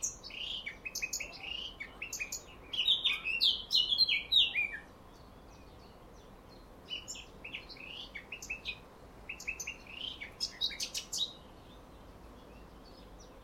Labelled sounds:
Eurasian Blackcap (Sylvia atricapilla)
- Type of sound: song